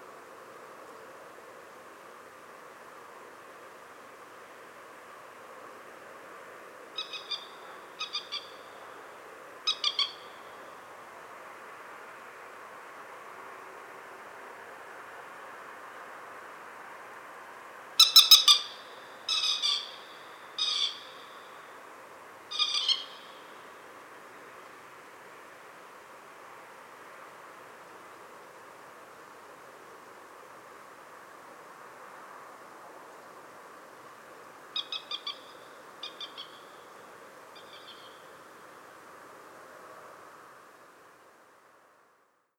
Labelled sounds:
Common Moorhen (Gallinula chloropus)
- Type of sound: flight call